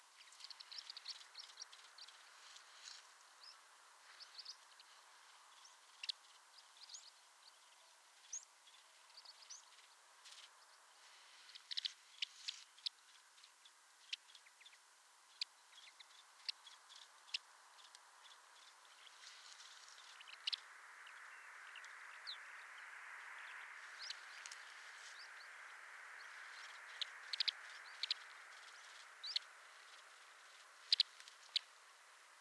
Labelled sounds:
Lapland Longspur (Calcarius lapponicus)
- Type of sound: flight call
- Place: Fort-Mahon-Plage, Somme, Hauts-de-France, France
- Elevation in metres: 0
- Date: 2018-12-28 09:00